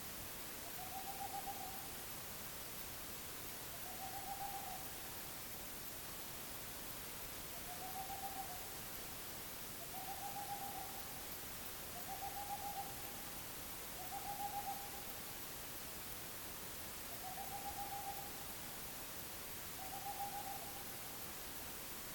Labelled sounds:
Boreal Owl (Aegolius funereus)
- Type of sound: song